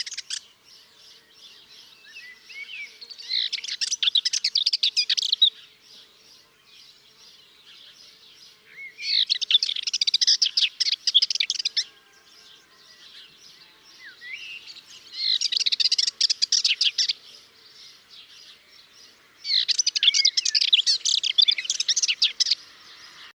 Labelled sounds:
Eastern Subalpine Warbler (Curruca cantillans)
- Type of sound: song